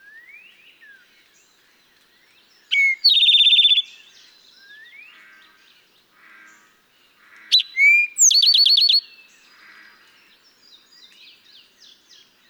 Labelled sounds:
Eastern Towhee (Pipilo erythrophthalmus)
- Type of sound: dawn song